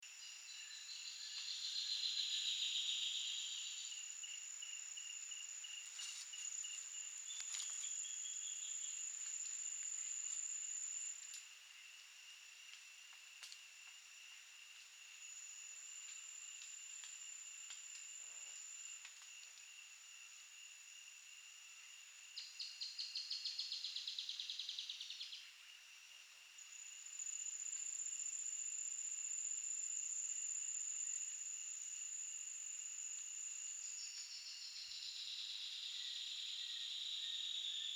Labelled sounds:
Chestnut-rumped Woodcreeper (Xiphorhynchus pardalotus)
- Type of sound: call
- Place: PN Virua, Roraima, Brazil
- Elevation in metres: 60
- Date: 2022-01-08 08:05